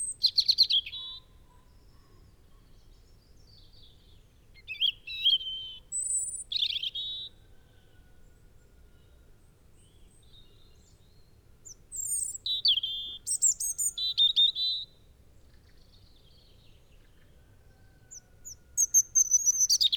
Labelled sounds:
European Robin (Erithacus rubecula)
- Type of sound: song